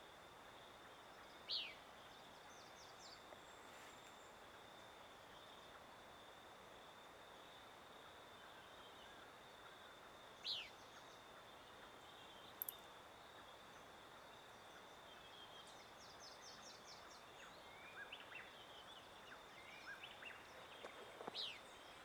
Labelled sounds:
Mountain Elaenia (Elaenia frantzii)
- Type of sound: call
- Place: Reserva Manguala Limona (El Romeral), Colombia
- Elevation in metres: 2200
- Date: 2017-10-26 06:30